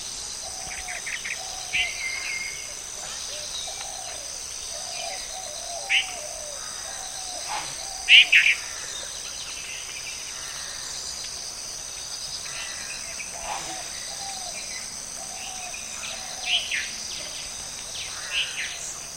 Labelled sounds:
Red-vented Bulbul (Pycnonotus cafer)
- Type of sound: call, song
- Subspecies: haemorrhousus
- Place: Sigiriya forest, Sri Lanka
- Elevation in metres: 200
- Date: 2014-12-11 06:30